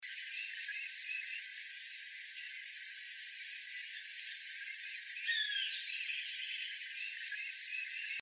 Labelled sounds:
Variegated Flycatcher (Empidonomus varius)
- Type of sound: song
- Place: Finca San Jorge, Morelia/Caquetá, Colombia
- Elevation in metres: 240
- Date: 2020-10-04 08:30